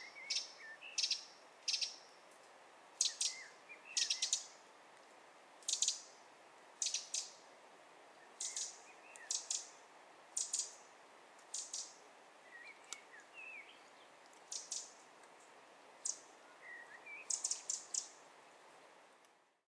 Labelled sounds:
Eurasian Wren (Troglodytes troglodytes)
- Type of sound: call